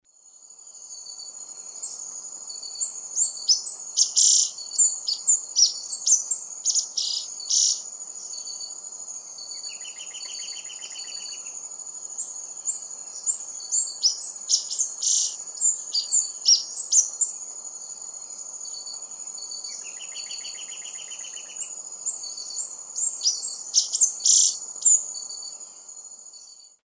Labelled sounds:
Dusky-faced Tanager (Mitrospingus cassinii)
- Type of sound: song
- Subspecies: cassinii
- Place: Esmeraldas: Playa de Oro, village and vicinity, Río Santiago, Ecuador
- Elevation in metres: 60
- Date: 1997-04-20